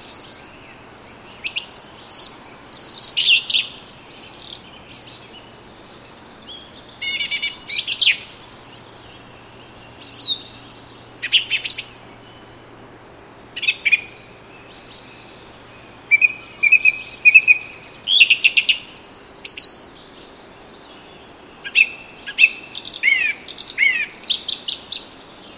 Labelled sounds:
Song Thrush (Turdus philomelos)
- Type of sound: song